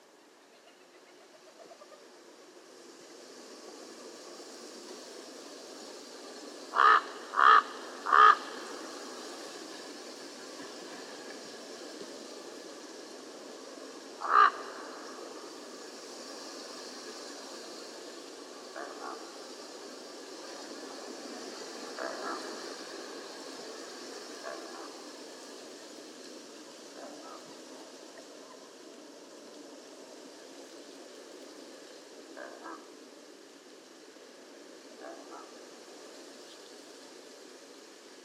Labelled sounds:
Northern Raven (Corvus corax)
- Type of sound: call